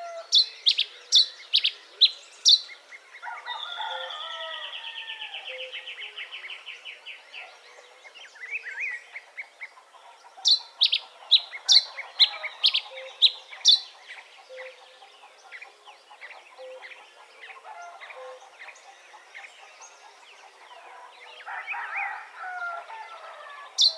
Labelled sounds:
Grey Pileated Finch (Coryphospingus pileatus)
- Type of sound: song